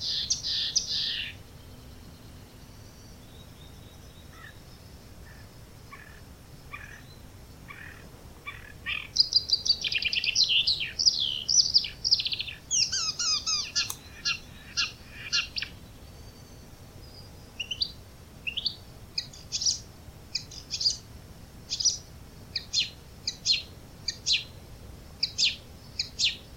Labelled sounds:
Marsh Warbler (Acrocephalus palustris)
- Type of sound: song